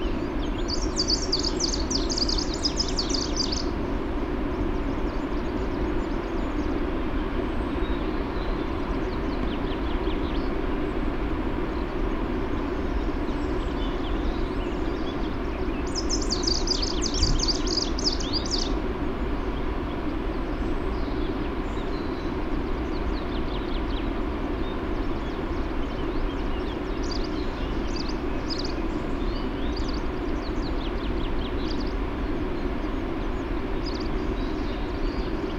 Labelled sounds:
Green Warbler (Phylloscopus nitidus)
- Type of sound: song